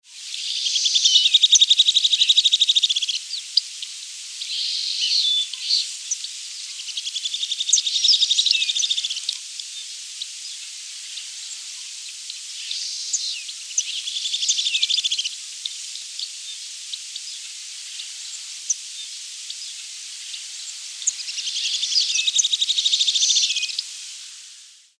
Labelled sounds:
Canyon Canastero (Asthenes pudibunda)
- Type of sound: song
- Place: Putre, XV Region, Chile
- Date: 1999-11-02